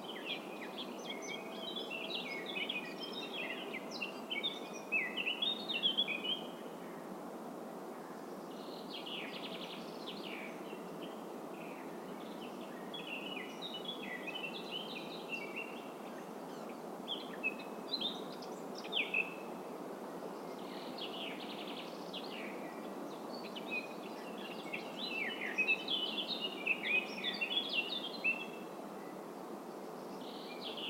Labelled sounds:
Eurasian Blackcap (Sylvia atricapilla)
- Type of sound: song